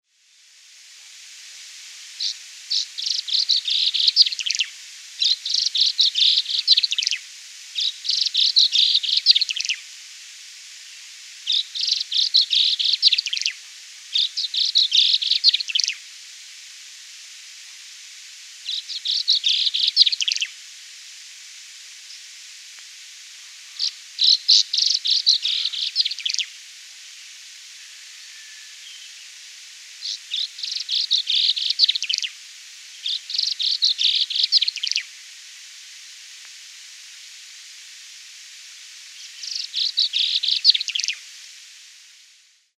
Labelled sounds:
Chilean Swallow (Tachycineta leucopyga)
- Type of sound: song
- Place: Villa Pehuenia-Alumine, Neuquen, Argentina
- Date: 2005-01-19